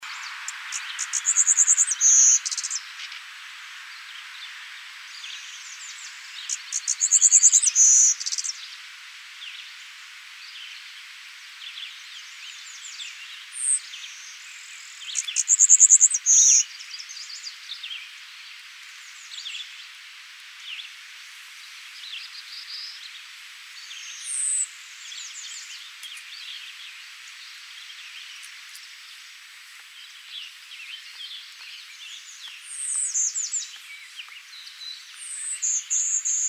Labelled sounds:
Golden-winged Warbler (Vermivora chrysoptera)
- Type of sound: call, song
- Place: S of Old Mine Rd X Millbrook Rd, Delaware Water Gap area, Warren Co., NJ, United States
- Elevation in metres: 130
- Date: 2012-05-13 12:05